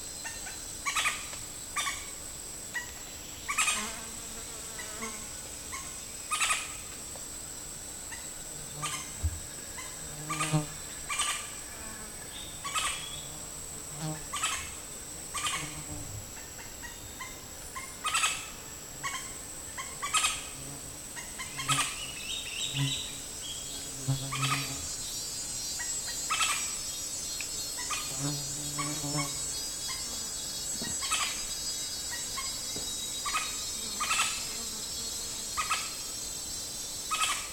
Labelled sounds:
Crimson-crested Woodpecker (Campephilus melanoleucos)